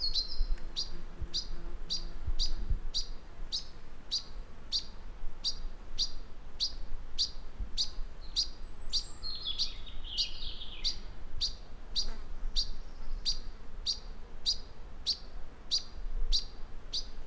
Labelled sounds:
European Pied Flycatcher (Ficedula hypoleuca)
- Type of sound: alarm call
- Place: Marki, Wołomin County, Masovian Voivodeship, Poland
- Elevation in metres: 80
- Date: 2014-06-27 17:00